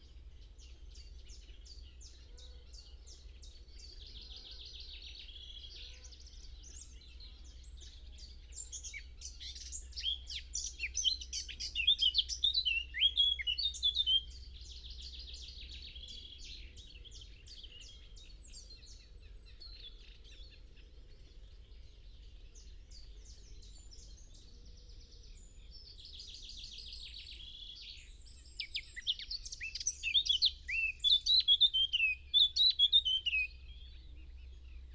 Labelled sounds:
Eurasian Blackcap (Sylvia atricapilla)
- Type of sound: song